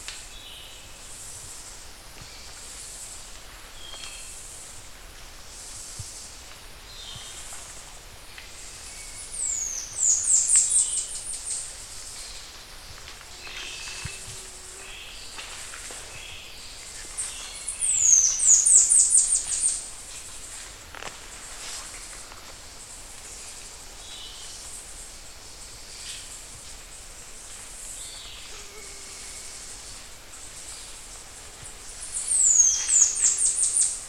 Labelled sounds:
Montane Woodcreeper (Lepidocolaptes lacrymiger)
- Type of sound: song